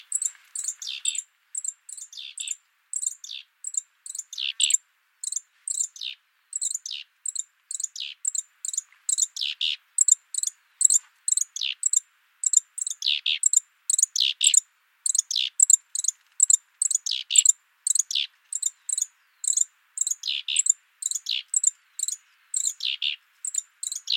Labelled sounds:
Santa Marta Wren (Troglodytes monticola)
- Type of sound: alarm call, call
- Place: Laguna #3, Complejo de Lagunas de Sevilla, Sierra Nevada de Santa Marta, Ciénaga, Magdalena, Colombia
- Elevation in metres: 3800
- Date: 2016-12-18 08:30